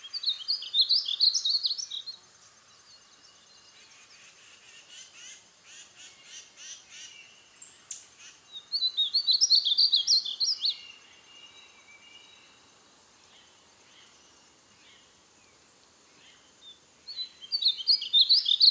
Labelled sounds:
Painted Bunting (Passerina ciris)
- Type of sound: song